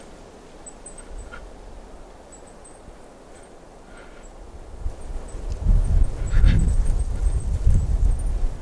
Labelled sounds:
Goldcrest (Regulus regulus)
- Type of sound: call
- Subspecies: regulus
- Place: Gmina Leoncin (near Górki), nowodworski, mazowieckie, Poland
- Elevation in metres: 0
- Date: 2016-02-05 11:00